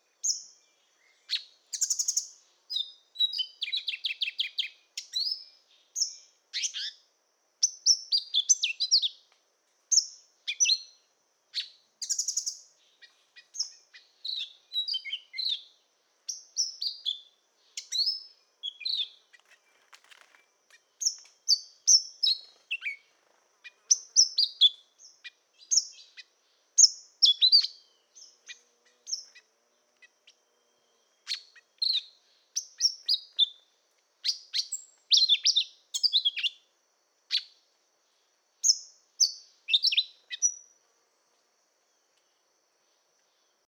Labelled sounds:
White-tailed Crested Flycatcher (Elminia albonotata)
- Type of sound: song